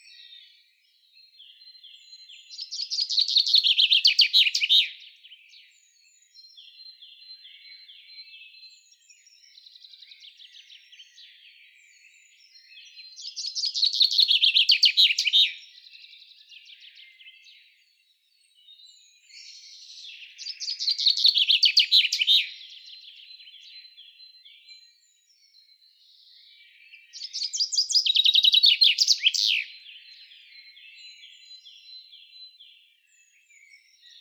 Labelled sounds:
Common Chaffinch (Fringilla coelebs)
- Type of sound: song